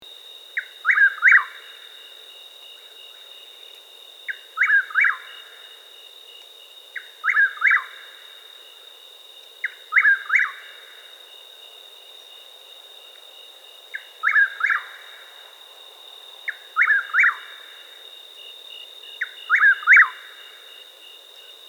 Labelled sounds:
Chuck-will's-widow (Antrostomus carolinensis)
- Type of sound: song
- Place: near Rocksprings, Edwards Co., Texas, United States
- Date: 2009-05-29 21:30